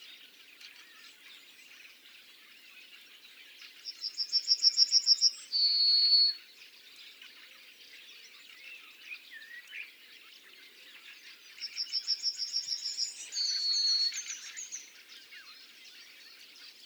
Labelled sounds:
Yellowhammer (Emberiza citrinella)
- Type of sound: song